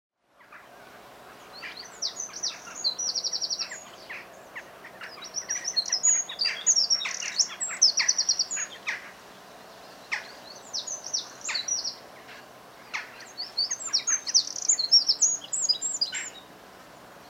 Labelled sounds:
Eurasian Wren (Troglodytes troglodytes)
- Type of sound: song
- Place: Beveren, Oost-Vlaanderen, Vlaanderen, Belgium
- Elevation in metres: 0
- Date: 2020-09-20 09:00
- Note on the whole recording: Two birds countersinging